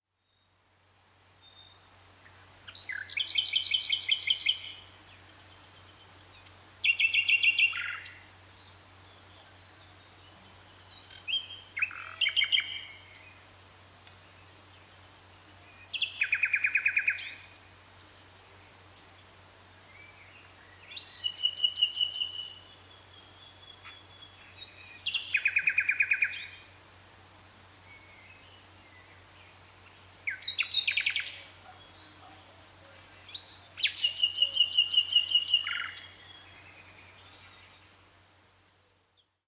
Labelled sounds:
Common Nightingale (Luscinia megarhynchos)
- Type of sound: song
- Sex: male
- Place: Torano, TE, Italy
- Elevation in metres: 190
- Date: 2018-04-24 18:30
- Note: Among reeds on the edge of a pond